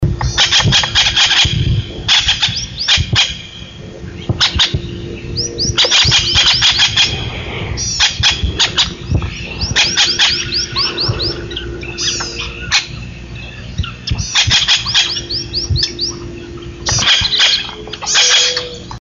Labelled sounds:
White-tailed Jay (Cyanocorax mystacalis)
- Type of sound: alarm call
- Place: Quebrada Negrahuasi, Laquipampa, Peru
- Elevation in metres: 600
- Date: 2007-12-19 07:25